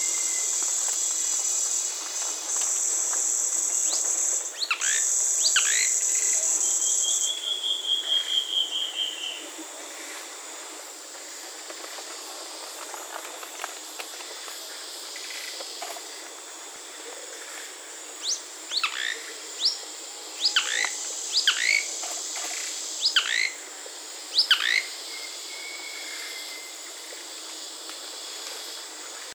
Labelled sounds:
Blue-crowned Manakin (Lepidothrix coronata)
- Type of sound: song